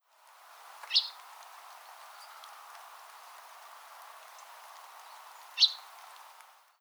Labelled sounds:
Eurasian Tree Sparrow (Passer montanus)
- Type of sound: call
- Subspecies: montanus
- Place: Järveküla, Tarvastu Parish, Viljandi County, Estonia
- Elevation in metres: 50
- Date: 2020-12-31 13:30
- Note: Chet call. HPF NR